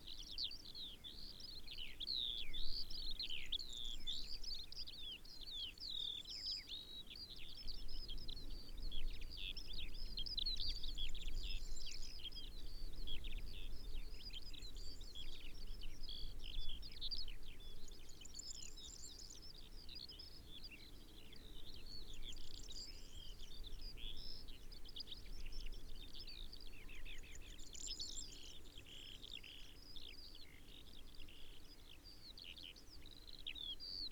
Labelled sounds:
Eurasian Skylark (Alauda arvensis)
- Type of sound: song